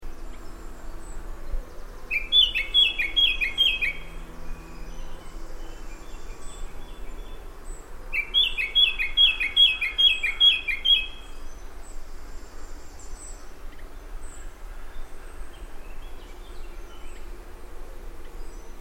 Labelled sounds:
Eurasian Blackcap (Sylvia atricapilla)
- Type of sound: song
- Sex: male
- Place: Lagoíña do Carreirón, Illa de Arousa, Pontevedra, Galicia, Spain
- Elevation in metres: 10
- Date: 2021-07-25 08:30
- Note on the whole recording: Only fluty notes and very spaced verses